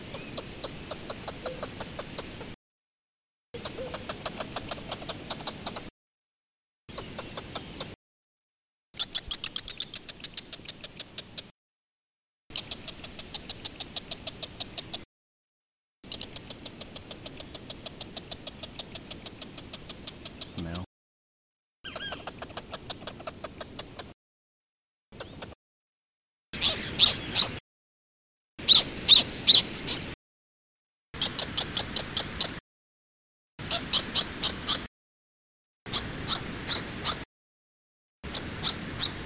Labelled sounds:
Northern Jacana (Jacana spinosa)
- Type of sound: call
- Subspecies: spinosa
- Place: Alanje, Provincia de Chiriquí, Panama
- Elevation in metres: 0
- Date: 2018-07-12 09:39
- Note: Fourteen cuts from individual male. Responded to playback along with female (XC495604), sexed by small size and shape when compared to female. Edge of pond surrounded by cattle pasture